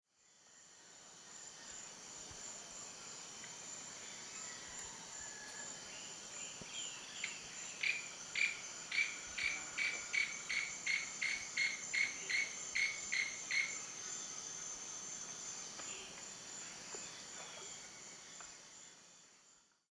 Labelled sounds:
Buff-cheeked Tody-Flycatcher (Poecilotriccus senex)
- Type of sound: song
- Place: Rio Mapia, Borba, Amazonas, Brazil
- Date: 2009-07-17